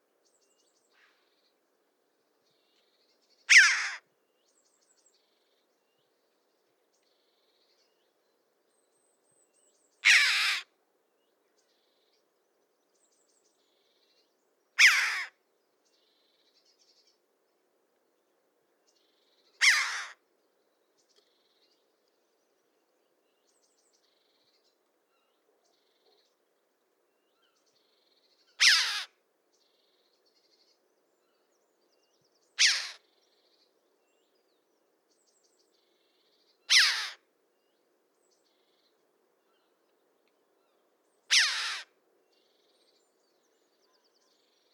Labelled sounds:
Red-billed Chough (Pyrrhocorax pyrrhocorax)
- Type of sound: call
- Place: Derrynafinnia, County Cork, Ireland
- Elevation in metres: 0
- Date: 2022-04-15 09:30